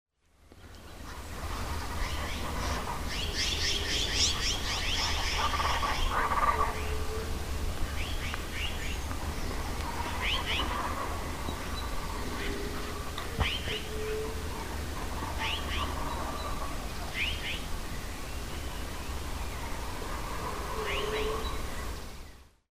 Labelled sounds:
Transvolcanic Jay (Aphelocoma ultramarina)
- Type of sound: song
- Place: Montitlán, Cuauhtémoc Municipality, Colima, Colima, Mexico
- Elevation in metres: 2000
- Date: 2021-04-18 09:30
- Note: Hábitat de pino-encino, sobrevolando el área, cerca del lahar